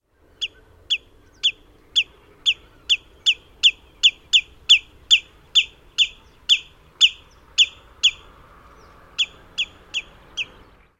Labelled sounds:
Common Redshank (Tringa totanus)
- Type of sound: call
- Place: Gmina Michałowo (near Cisówka), białostocki, podlaskie, Poland
- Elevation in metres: 140
- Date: 2011-05-25 07:00